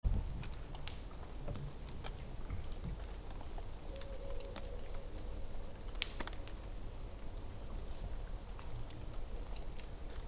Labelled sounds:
Eurasian Eagle-Owl (Bubo bubo)
- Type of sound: song
- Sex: female
- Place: Sweden
- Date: 1900-01-01 01:34
- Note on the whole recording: SNR 13dB(ISO/ITU)